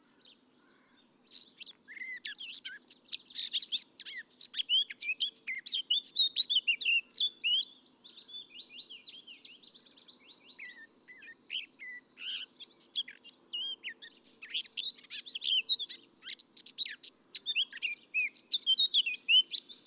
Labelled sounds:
Eurasian Blackcap (Sylvia atricapilla)
- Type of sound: song